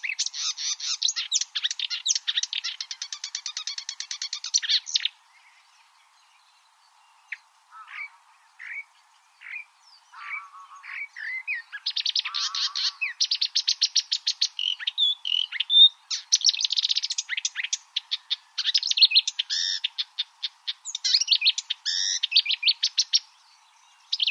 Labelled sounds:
Marsh Warbler (Acrocephalus palustris)
- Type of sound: song